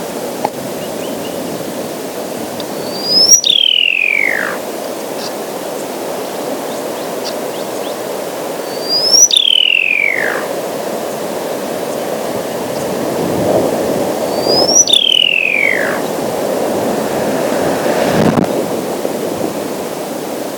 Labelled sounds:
African Rock Pipit (Anthus crenatus)
- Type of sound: song
- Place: Bowershoek, Middelburg, Eastern Cape, South Africa
- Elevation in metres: 1668
- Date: 2017-01-24 09:30